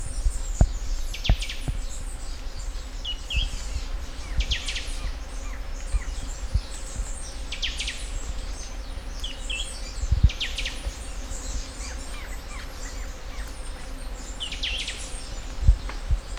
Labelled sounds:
Ferruginous Antbird (Drymophila ferruginea)
- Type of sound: call
- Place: Antônio Dias, Minas Gerais, Brazil
- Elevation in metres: 400
- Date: 2016-07-21 10:00